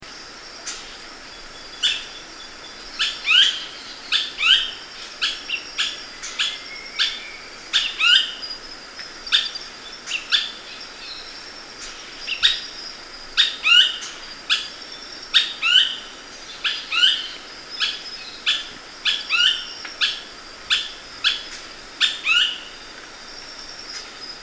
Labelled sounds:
White-eyed Foliage-gleaner (Automolus leucophthalmus)
- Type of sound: song
- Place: Tapiraí, São Paulo, Brazil
- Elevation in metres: 950
- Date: 2016-05-15 17:00